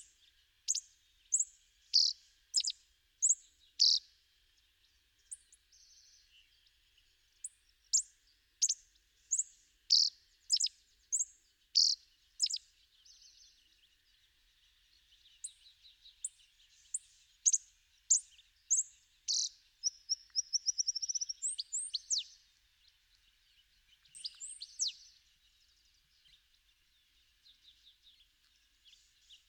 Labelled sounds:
Botteri's Sparrow (Peucaea botterii)
- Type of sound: song